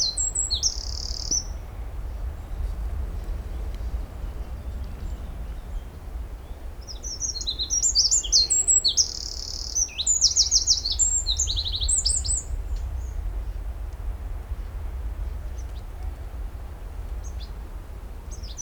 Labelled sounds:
Eurasian Wren (Troglodytes troglodytes)
- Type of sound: song